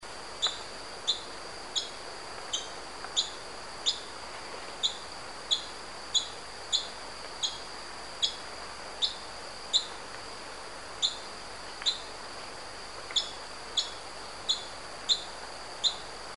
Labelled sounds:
Mottle-cheeked Tyrannulet (Phylloscartes ventralis)
- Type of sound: call
- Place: Entre Rios, Paraiso del Tordo, Tarija, Bolivia
- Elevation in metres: 1150
- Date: 2005-02-23 10:20